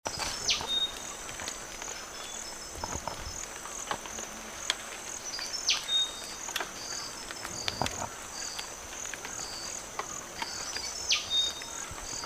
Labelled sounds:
White-bellied Thicket Fantail (Rhipidura leucothorax)
- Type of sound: response to playback
- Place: km 120 on road from Tabubil to Kiunga, Papua New Guinea
- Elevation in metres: 450
- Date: 2009-07-13 11:00